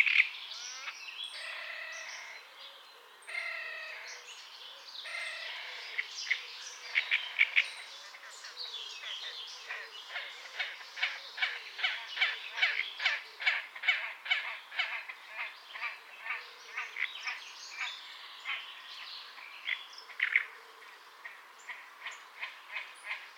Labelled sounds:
Great Reed Warbler (Acrocephalus arundinaceus)